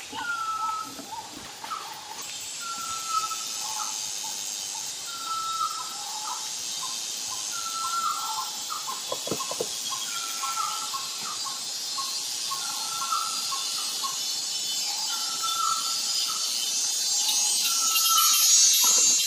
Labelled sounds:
Pavonine Quetzal (Pharomachrus pavoninus)
- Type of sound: song
- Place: Sinop, Chácaras Dissol, Mato Grosso, Brazil
- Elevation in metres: 380
- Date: 2022-09-20 11:44